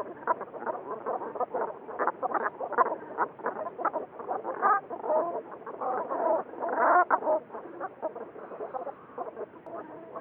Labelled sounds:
Brant Goose (Branta bernicla)